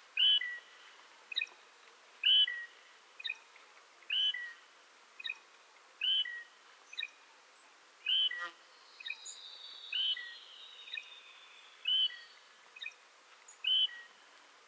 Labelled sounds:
Loggerhead Shrike (Lanius ludovicianus)